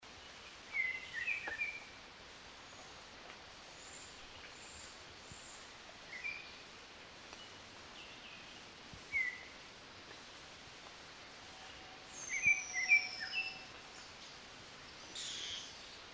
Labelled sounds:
Red-crowned Ant Tanager (Habia rubica)
- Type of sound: song
- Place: Rio Bravo Research Area, Orange Walk Dist., Belize
- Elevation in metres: 100
- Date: 1994-03-05